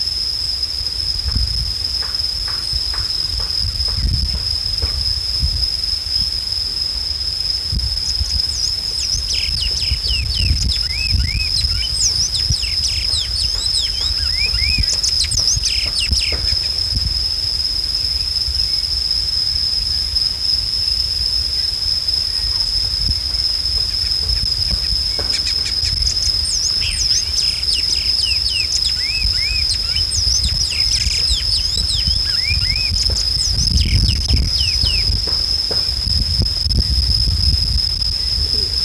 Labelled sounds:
Black-billed Seed Finch (Sporophila atrirostris)